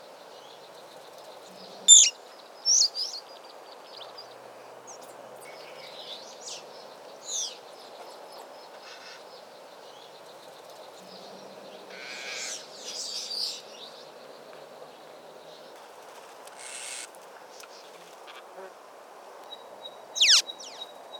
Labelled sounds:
Black Saw-wing (Psalidoprocne pristoptera)
- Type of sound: flight call
- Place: Makana Local Municipality (near Makhanda), Sarah Baartman District Municipality, Eastern Cape, South Africa
- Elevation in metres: 600
- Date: 2023-01-22 08:30